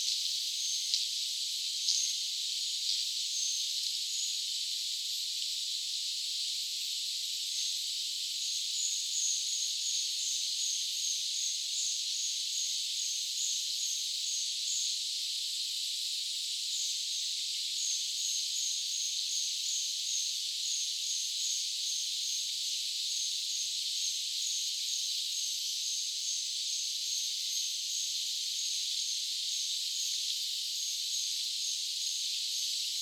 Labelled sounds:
Blue-eared Kingfisher (Alcedo meninting)